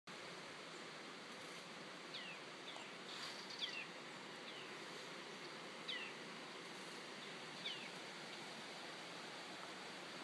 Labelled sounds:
Moustached Wren (Pheugopedius genibarbis)
- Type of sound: call
- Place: Tumupasa, Iturralde, Departamento Autónomo de La Paz, Bolivia
- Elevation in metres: 650
- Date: 2015-12-09 10:00